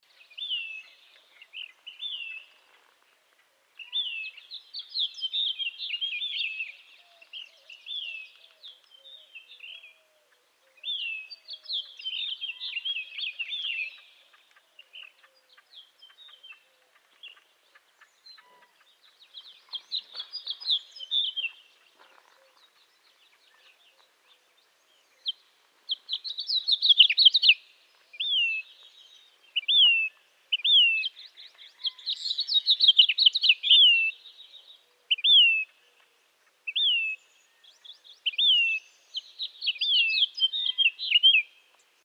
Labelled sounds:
Say's Phoebe (Sayornis saya)
- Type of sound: song
- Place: Portal, Arizona, United States
- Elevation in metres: 1400
- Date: 2015-06-12 05:13
- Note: some song phrases from a bird that moved off quite a ways afterward; breeds in this area, but perhaps not at this spot? prospecting?